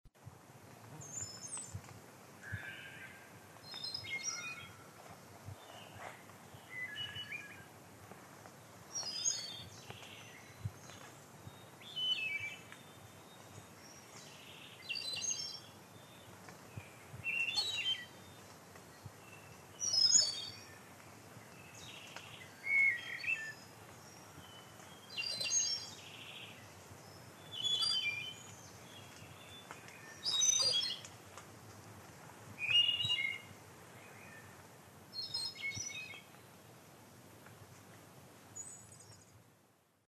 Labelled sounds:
Ruddy-capped Nightingale-Thrush (Catharus frantzii)
- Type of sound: song
- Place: Selva Negra, Nicaragua
- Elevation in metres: 0